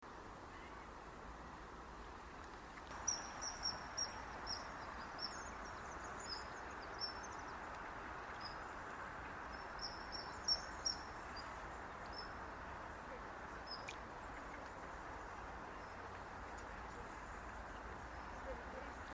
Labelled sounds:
Common Kingfisher (Alcedo atthis)
- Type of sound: flight call
- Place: Genneper Parken, Eindhoven, Noord-Brabant, Netherlands
- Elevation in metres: 20
- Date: 2018-09-14 09:53